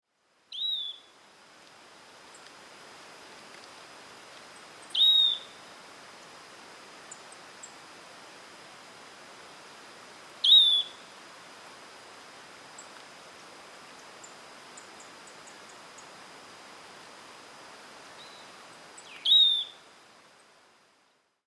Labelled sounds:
Red-rumped Bush Tyrant (Cnemarchus erythropygius)
- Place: San Fernando (Pasa San Fernando) (near Tiliví), Cantón Ambato, Tungurahua, Ecuador
- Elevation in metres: 4000
- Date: 2023-01-15 10:30